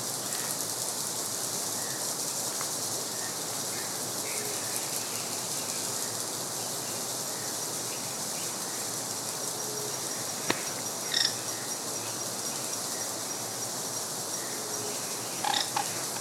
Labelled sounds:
Eye-ringed Tody-Tyrant (Hemitriccus orbitatus)
- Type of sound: song